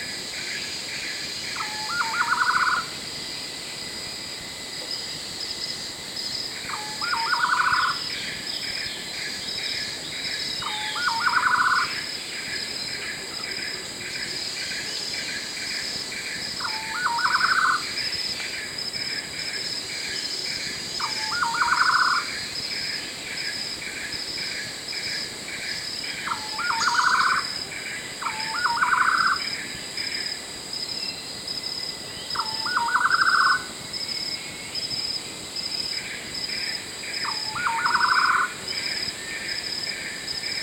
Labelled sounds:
Green Broadbill (Calyptomena viridis)
- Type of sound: song
- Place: Khao Sok National Park, Thailand
- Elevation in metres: 200
- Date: 1984-06-13 09:30